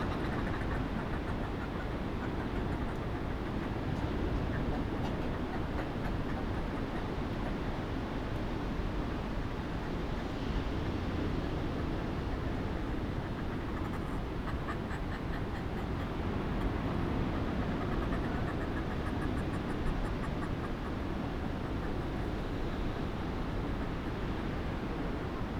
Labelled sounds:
Northern Fulmar (Fulmarus glacialis)
- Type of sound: call